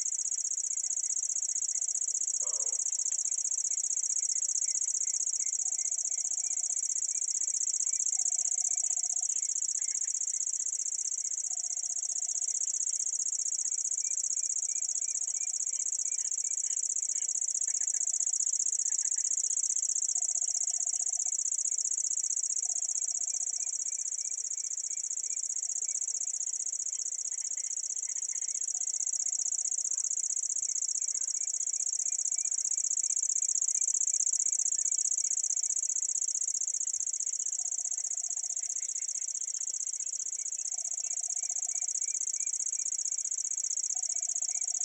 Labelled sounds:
Lanceolated Warbler (Locustella lanceolata)
- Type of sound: song